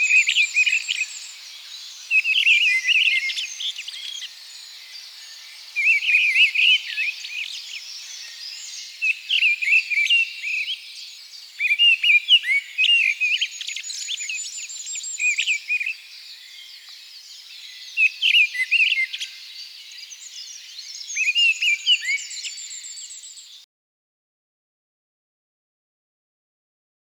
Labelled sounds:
Mistle Thrush (Turdus viscivorus)
- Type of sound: song